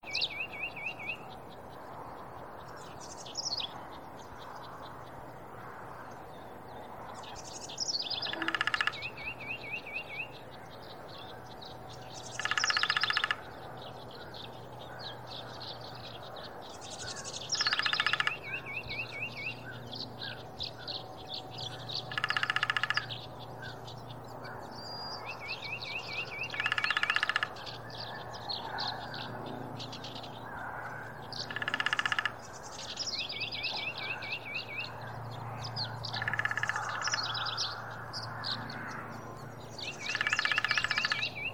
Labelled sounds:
White-breasted Nuthatch (Sitta carolinensis)
- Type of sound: drumming, song
- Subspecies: aculeata
- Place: Putah Creek Riparian Area, Davis, Yolo Cty, California, United States
- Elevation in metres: 20
- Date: 2020-03-20 08:00